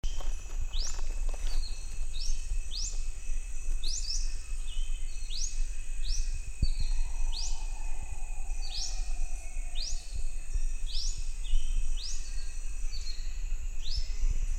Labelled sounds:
Red-billed Pied Tanager (Lamprospiza melanoleuca)
- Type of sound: flight call, song
- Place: Itaituba, Para, Brazil
- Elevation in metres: 180
- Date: 2011-12-03 12:30